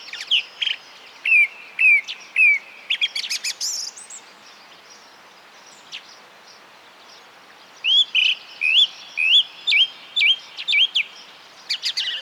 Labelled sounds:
Song Thrush (Turdus philomelos)
- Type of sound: song